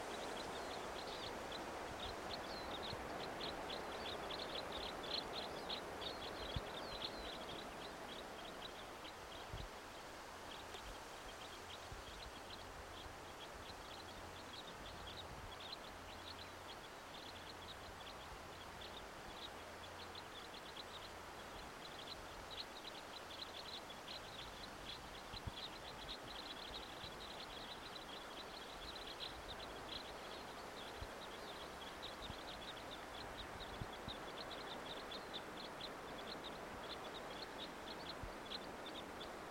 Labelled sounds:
Red Crossbill (Loxia curvirostra)
- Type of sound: flight call
- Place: Gedser, Kroghage, Denmark
- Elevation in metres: 3
- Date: 2017-11-04 07:54
- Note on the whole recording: Call of birds (flock) on migration. Filtering option 'high pass' used in Audacity. In addition, a volume increase applied. Would not be surprise if there is a couple of parrot crossbills among around 39.3 it looks (on a the sonogram - lot of zoom in) as there is one